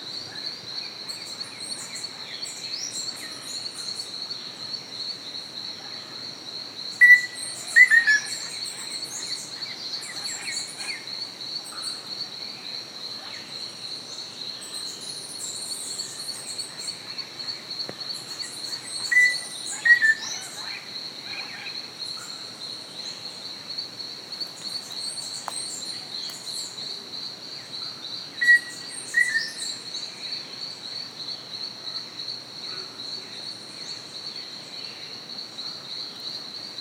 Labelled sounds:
Black-faced Antthrush (Formicarius analis)
- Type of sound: song